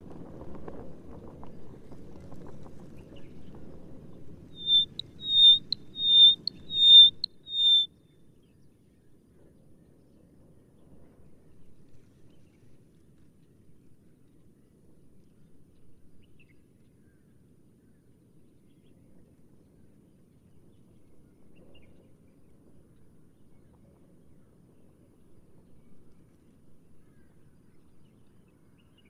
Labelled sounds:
Upland Pipit (Anthus sylvanus)
- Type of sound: song
- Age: adult
- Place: Tai Mo Shan, Hong Kong, China
- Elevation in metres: 800
- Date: 2007-05-08 08:00
- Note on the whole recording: The first two strophes are while it was perched on a rock; the third strophe is in song flight